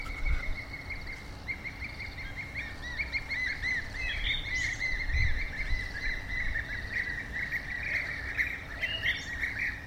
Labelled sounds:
Spotted Thick-knee (Burhinus capensis)
- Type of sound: call
- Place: Graaff-Reinet, Western District, Eastern Cape, South Africa
- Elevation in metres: 800
- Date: 2014-09-26 06:30